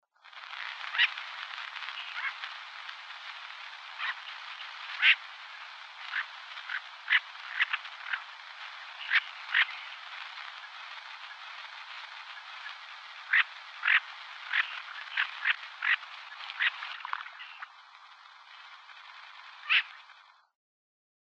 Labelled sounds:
Andean Teal (Anas andium)
- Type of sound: call, calls (females')
- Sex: female
- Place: Laguna La Cubierta (origen Quebrada San Pacho), PN Los Nevados, Risaralda, Colombia
- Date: 1998-11-30
- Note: Coordinates: 4º40’54”N - 75º27’7”W